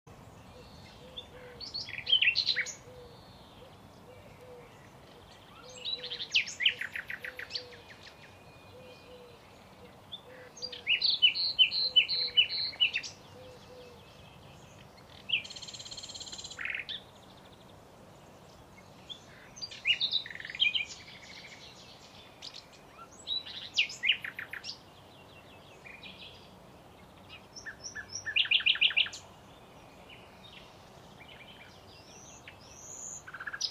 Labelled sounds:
Common Nightingale (Luscinia megarhynchos)
- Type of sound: song
- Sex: male
- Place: parque del alamillo, sevilla, andalucía, Spain
- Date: 2015-05-13
- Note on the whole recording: Este gran parque periurbano contiene principalmente vegetación autóptona de muchas variedades y además se ha aprovechado la cercanía del río para hacer dos lagunas permanentes. Fruto de todo ésto contiene una gran diversidad de fauna